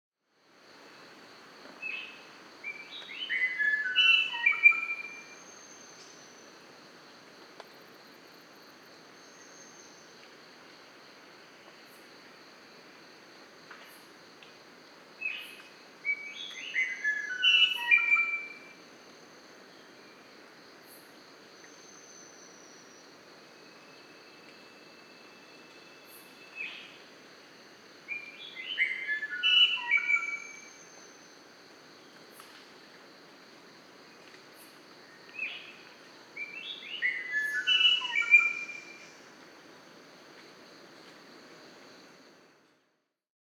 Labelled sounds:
Lesser Racket-tailed Drongo (Dicrurus remifer)
- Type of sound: song
- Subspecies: peracensis
- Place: Fraser's Hill, Pahang, Malaysia
- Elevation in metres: 1200
- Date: 2019-09-14 09:00